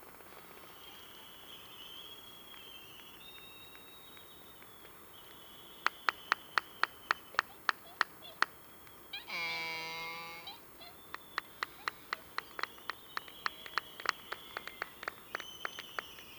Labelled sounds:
Laysan Albatross (Phoebastria immutabilis)
- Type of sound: call